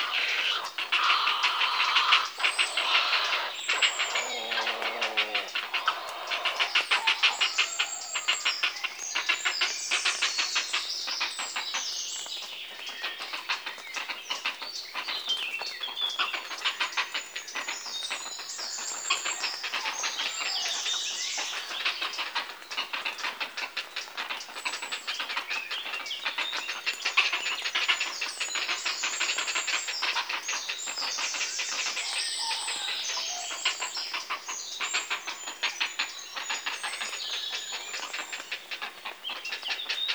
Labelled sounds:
Grey Heron (Ardea cinerea)